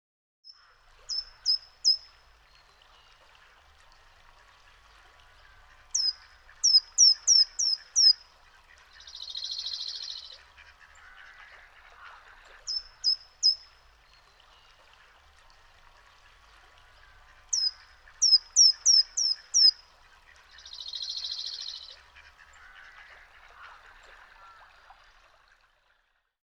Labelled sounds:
Short-toed Treecreeper (Certhia brachydactyla)
- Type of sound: call
- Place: Noyers, Yonne, Burgandy, France
- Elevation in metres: 180
- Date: 2006-04-04
- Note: territorial call